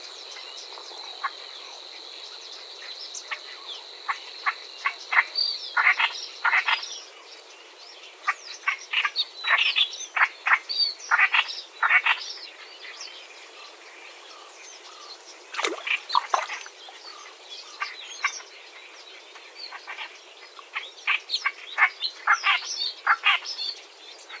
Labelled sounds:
Clamorous Reed Warbler (Acrocephalus stentoreus)
- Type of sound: song